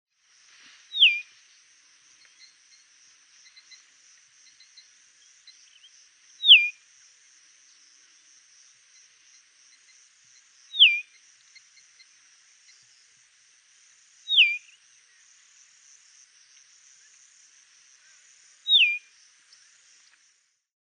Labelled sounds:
Cape Longclaw (Macronyx capensis)
- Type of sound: call
- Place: Nylsvley Nature Reserve, Limpopo, South Africa
- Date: 2013-02-02 17:00